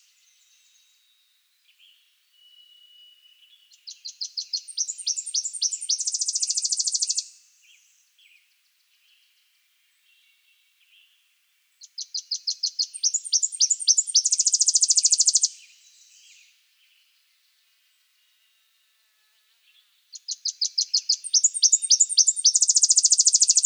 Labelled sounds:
Tennessee Warbler (Leiothlypis peregrina)
- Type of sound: song